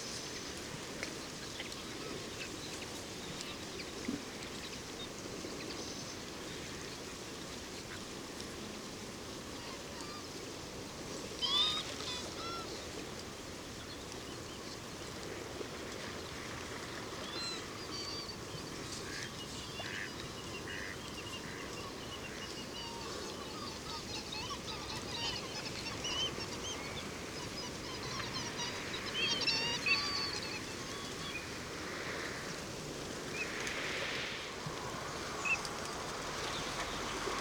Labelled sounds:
Eurasian Teal (Anas crecca)
- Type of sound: flight call